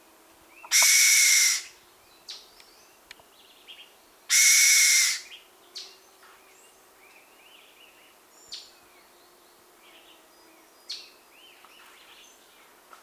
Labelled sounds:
Yellow-throated Woodpecker (Piculus flavigula)
- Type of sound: call
- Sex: female
- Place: Joinville, Santa Catarina, Brazil
- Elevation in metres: 20
- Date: 2017-11-01 07:55